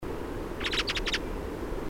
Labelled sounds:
Ring Ouzel (Turdus torquatus)
- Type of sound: call
- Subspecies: alpestris
- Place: Tarnawa Niżna, Bieszczady Mountains, Poland
- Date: 2011-04-01 11:30